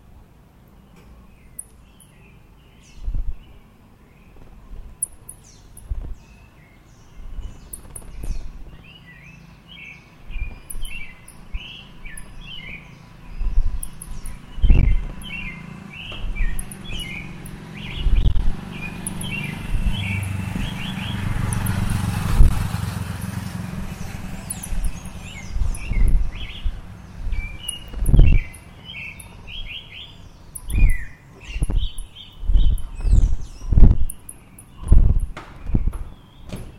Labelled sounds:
Black-billed Thrush (Turdus ignobilis)
- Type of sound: dawn song